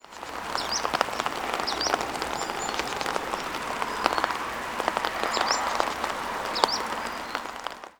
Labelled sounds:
Hume's Leaf Warbler (Phylloscopus humei)
- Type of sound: call
- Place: Cordes-sur-Ciel, Tarn, Occitanie, France
- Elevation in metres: 220
- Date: 2017-02-14 08:00